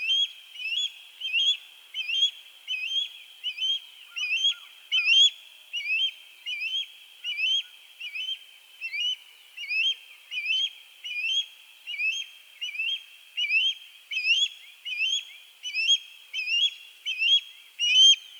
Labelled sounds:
Western Osprey (Pandion haliaetus)
- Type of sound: display flight